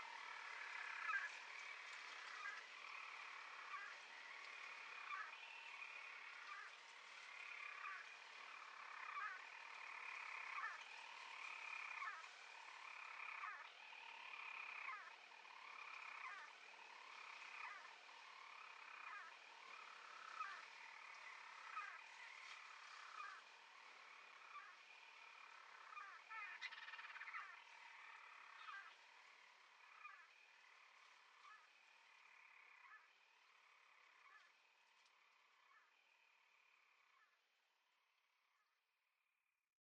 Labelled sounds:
European Storm Petrel (Hydrobates pelagicus)